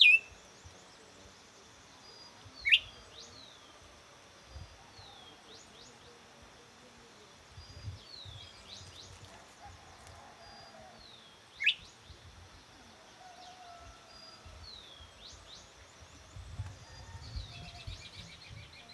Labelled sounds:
Black-striped Sparrow (Arremonops conirostris)
- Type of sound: song